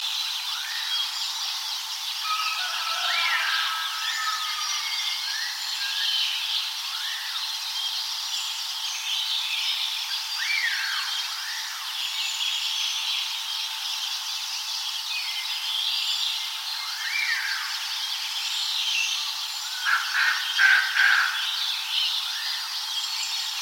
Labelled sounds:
Koklass Pheasant (Pucrasia macrolopha)
- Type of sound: song
- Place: Wolong, at Wo Yu Ping, China
- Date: 1999-06-05
- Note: Previously published on AVoCet as AV5568. Certainty: 100%. ID determined by: not seen [Ed.: very good match to XC 21205]. GPS: xeno-canto